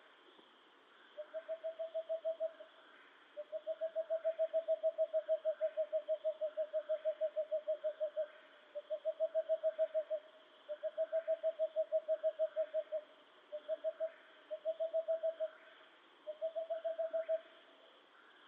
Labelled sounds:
Whiskered Screech Owl (Megascops trichopsis)
- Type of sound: song